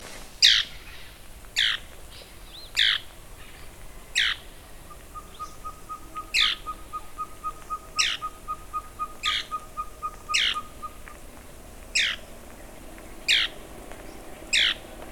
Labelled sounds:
White-whiskered Spinetail (Synallaxis candei)
- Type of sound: call
- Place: Guadeloupe area, Lara, Venezuela
- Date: 2000-07-22 09:00
- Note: ID certainty 100%. (Archiv. tape 111 side A track 35 seq. B)